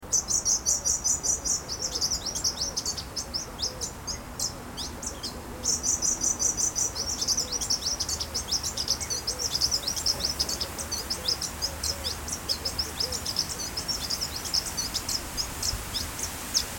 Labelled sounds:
Pin-tailed Whydah (Vidua macroura)
- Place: Intaka Island (Century City), Milnerton, Western Cape, South Africa
- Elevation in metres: 20
- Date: 2021-01-02 06:00